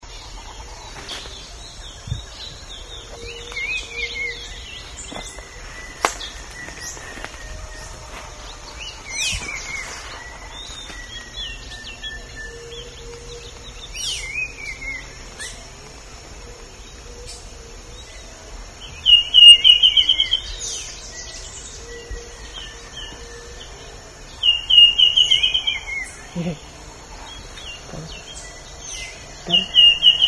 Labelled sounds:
Recurve-billed Bushbird (Clytoctantes alixii)
- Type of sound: song
- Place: Bucaramanga, Santander Department, Colombia
- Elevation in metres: 1500
- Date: 2014-02-01 07:00